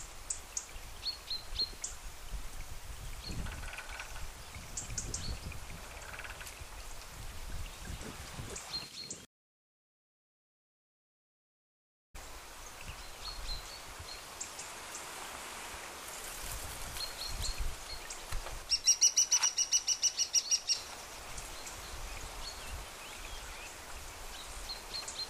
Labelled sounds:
Lesser Spotted Woodpecker (Dryobates minor)